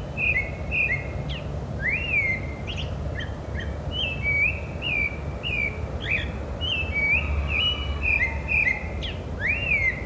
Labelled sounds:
Rufous-bellied Thrush (Turdus rufiventris)
- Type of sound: song